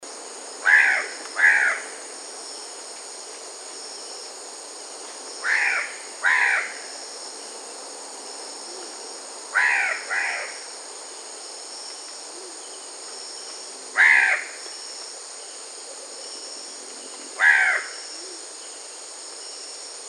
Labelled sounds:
Small Crow (Corvus samarensis)
- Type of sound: call
- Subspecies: samarensis
- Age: adult
- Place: Near waterfall trail, Samar National Park, Eastern Visayas, Philippines
- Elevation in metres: 190
- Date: 2020-02-22 07:49